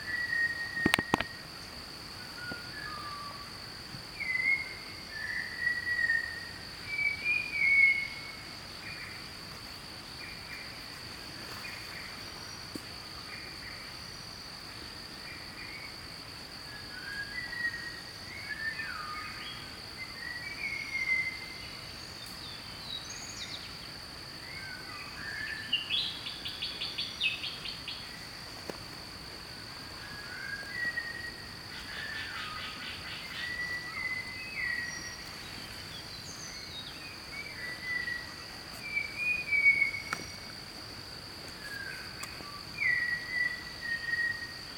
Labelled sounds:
Malabar Whistling Thrush (Myophonus horsfieldii)
- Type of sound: song
- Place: Bicholim (near Usgao-Ganjem VP), North Goa, Goa, India
- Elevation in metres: 220
- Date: 2017-12-10 06:30